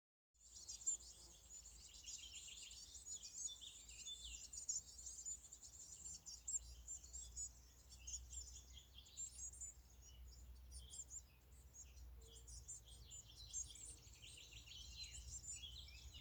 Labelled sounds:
Coal Tit (Periparus ater)
- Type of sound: begging call
- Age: juvenile
- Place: Longobucco, Province of Cosenza, Calabria, Italy
- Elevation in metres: 1200
- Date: 2022-05-24 10:00